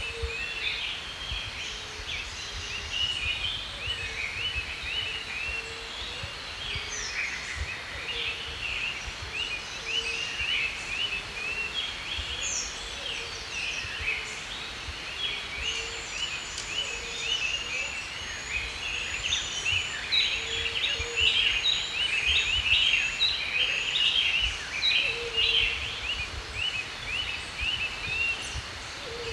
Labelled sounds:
Moustached Puffbird (Malacoptila mystacalis)
- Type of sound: song